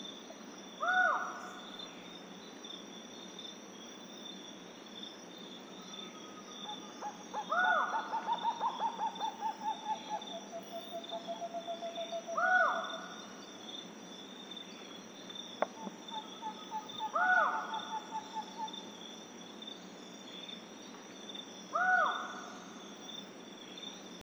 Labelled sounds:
Collared Forest Falcon (Micrastur semitorquatus)
- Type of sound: call